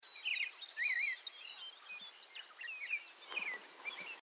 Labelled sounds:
Grasshopper Sparrow (Ammodramus savannarum)
- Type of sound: song
- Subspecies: perpallidus
- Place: Old Post No. 43 (near Fir Mountain), Division No. 3, Saskatchewan, Canada
- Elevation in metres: 850
- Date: 2014-06-08 04:21